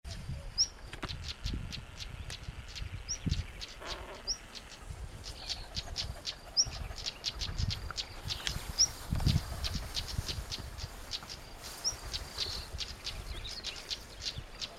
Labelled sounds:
European Stonechat (Saxicola rubicola)
- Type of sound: alarm call
- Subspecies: rubicola
- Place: Toky, Pidvolochys'kyi district, Ternopil's'ka oblast, Ukraine
- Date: 2014-05-26